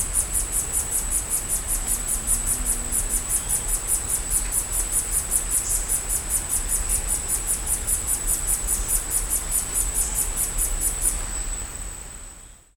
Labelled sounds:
Scarlet-breasted Dacnis (Dacnis berlepschi)